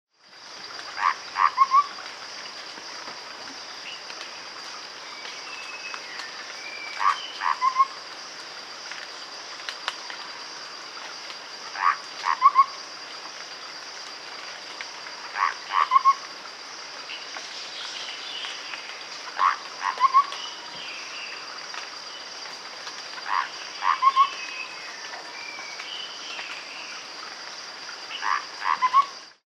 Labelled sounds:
Sri Lanka Scimitar Babbler (Pomatorhinus melanurus)
- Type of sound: song
- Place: Kudawa area, Sri Lanka
- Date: 2016-03-31 6:00